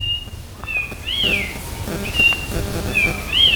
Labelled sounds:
Varied Triller (Lalage leucomela)
- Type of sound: song
- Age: adult
- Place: East Point, City of Darwin, Northern Territory, Australia
- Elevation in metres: 20
- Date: 2023-08-18 09:56
- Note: Recorded on the Monsoon Forest walk. Unfortunate recorder buzz